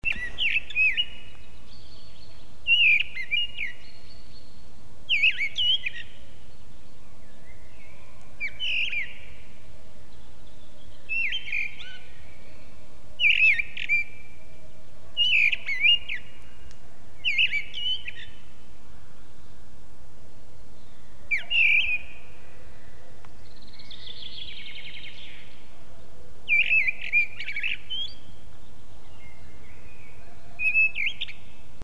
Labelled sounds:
Mistle Thrush (Turdus viscivorus)
- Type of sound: song
- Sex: male
- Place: Lappeenranta, Lappeenranta, South Karelia, Finland
- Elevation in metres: 50
- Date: 2018-04-16 18:00
- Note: Mono with Sennheiser shotgun